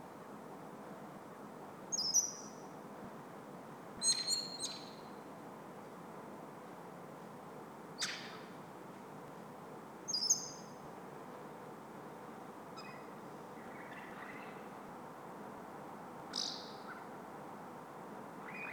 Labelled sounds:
Chinese Blackbird (Turdus mandarinus)